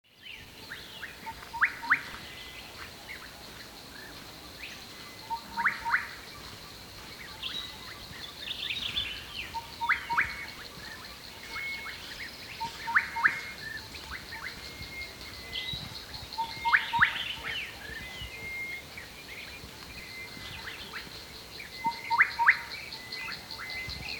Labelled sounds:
Gorgeous Bushshrike (Telophorus viridis)
- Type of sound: song
- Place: Kiledo Lodge (formerly), Junction Gate, Chipinge, Manicaland Province, Zimbabwe
- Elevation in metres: 1100
- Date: 1993-01-12 06:30